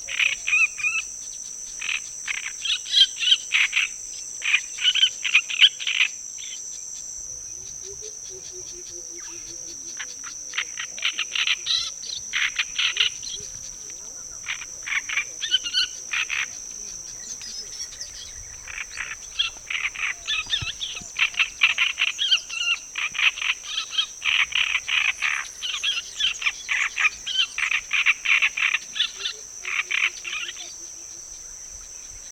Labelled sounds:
Great Reed Warbler (Acrocephalus arundinaceus)
- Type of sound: song